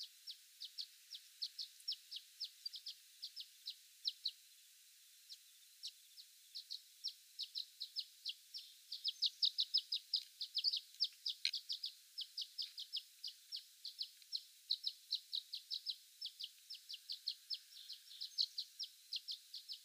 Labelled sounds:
Violet-green Swallow (Tachycineta thalassina)
- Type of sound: flight dawn song